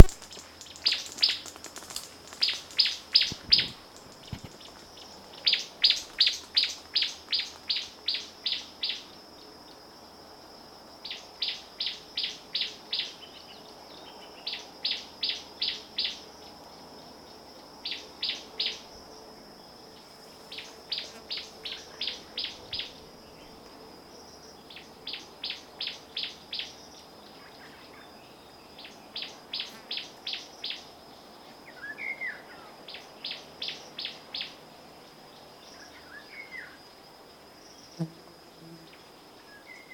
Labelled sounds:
Grey-backed Camaroptera (Camaroptera brevicaudata)
- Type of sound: song
- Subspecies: brevicaudata
- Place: Shai Hills Reserve, Ghana
- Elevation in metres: 30
- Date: 2021-10-28 10:00